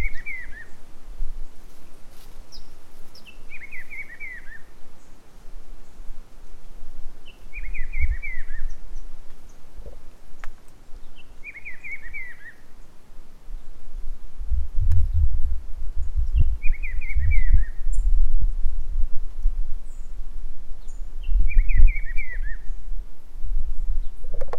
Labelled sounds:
Black-billed Peppershrike (Cyclarhis nigrirostris)